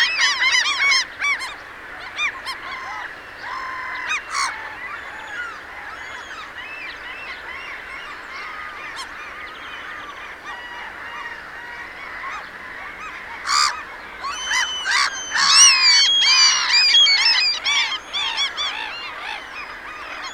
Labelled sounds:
Common Gull (Larus canus)
- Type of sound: call